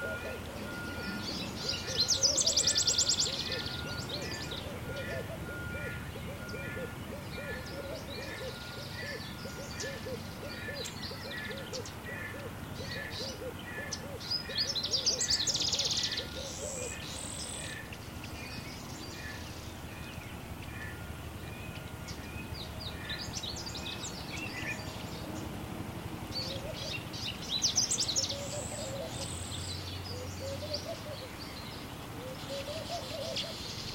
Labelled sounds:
White-bellied Sunbird (Cinnyris talatala)
- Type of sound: song